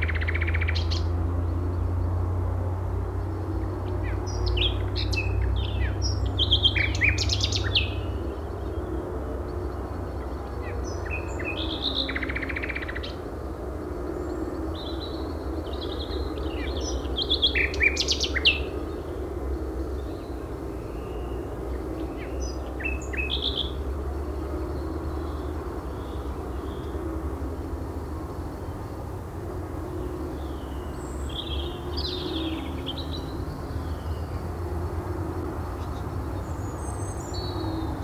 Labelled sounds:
Common Nightingale (Luscinia megarhynchos)
- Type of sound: song